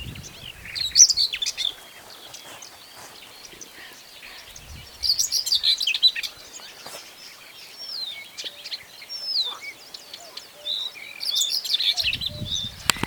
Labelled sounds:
Common Whitethroat (Curruca communis)
- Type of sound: song